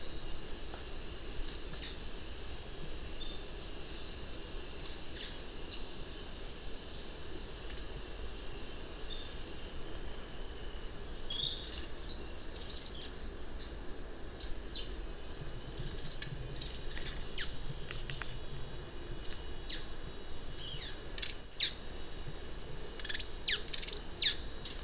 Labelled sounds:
White-ruffed Manakin (Corapipo altera)
- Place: Asociación Ambiental Finca Cántaros, Costa Rica
- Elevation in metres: 1200
- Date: 2022-04-12 09:30